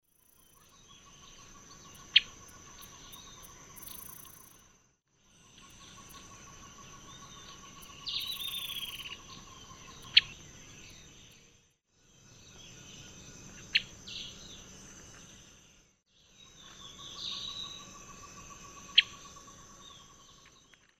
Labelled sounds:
Tooth-billed Tanager (Piranga lutea)
- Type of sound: call
- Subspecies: lutea
- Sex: female
- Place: Guayas: La Rinconada, Ecuador
- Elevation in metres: 170